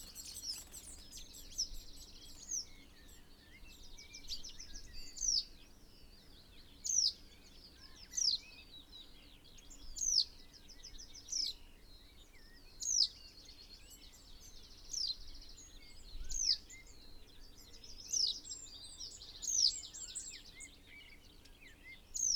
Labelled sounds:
Western Yellow Wagtail (Motacilla flava)